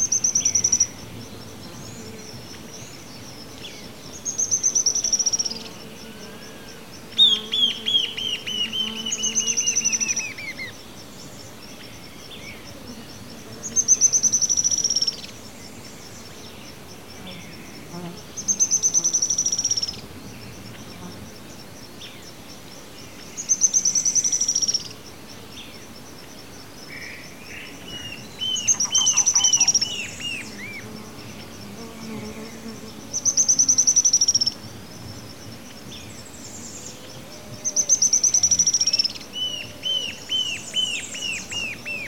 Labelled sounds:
Narrow-billed Woodcreeper (Lepidocolaptes angustirostris)
- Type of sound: song